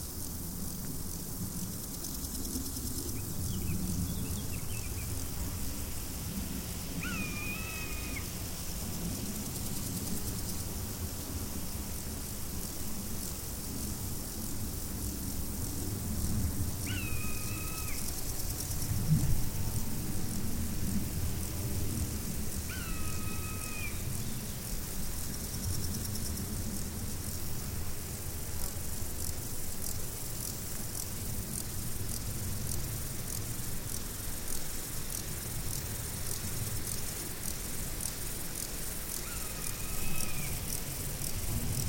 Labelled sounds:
Common Buzzard (Buteo buteo)
- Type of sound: call